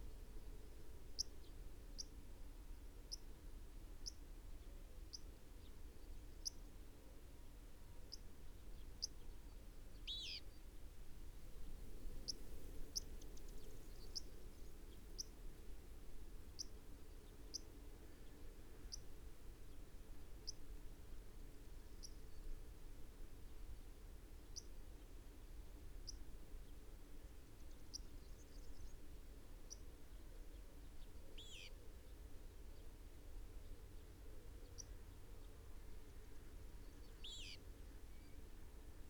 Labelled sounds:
Corn Bunting (Emberiza calandra)
- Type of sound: call